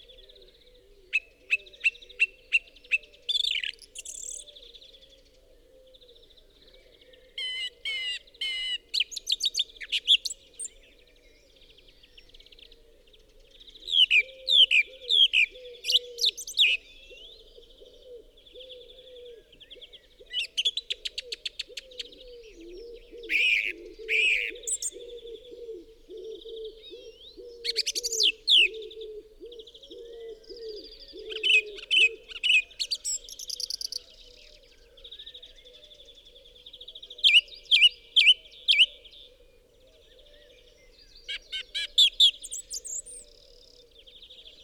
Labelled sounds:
Song Thrush (Turdus philomelos)
- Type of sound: song